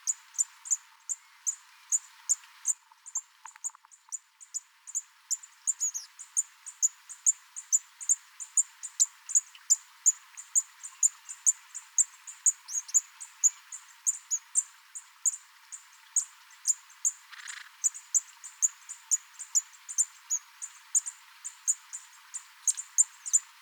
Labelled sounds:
Green-crowned Plovercrest (Stephanoxis lalandi)
- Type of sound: lekking